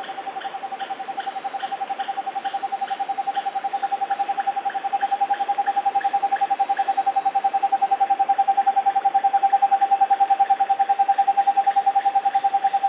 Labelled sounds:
Black-capped Screech Owl (Megascops atricapilla)
- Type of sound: song